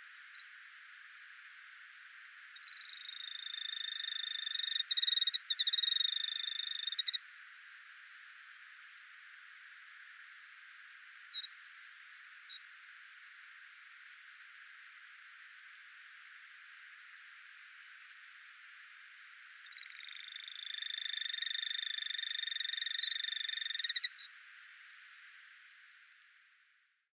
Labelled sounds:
Killdeer (Charadrius vociferus)
- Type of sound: alarm call